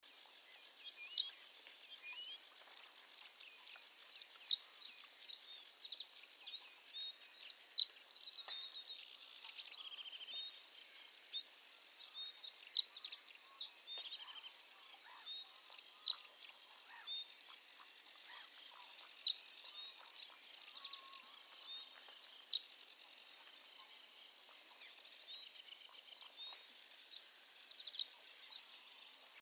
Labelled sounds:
Western Yellow Wagtail (Motacilla flava)
- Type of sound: song
- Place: Hjälstaviken, Enköping, Sweden
- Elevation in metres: 0
- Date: 2015-06-06 03:13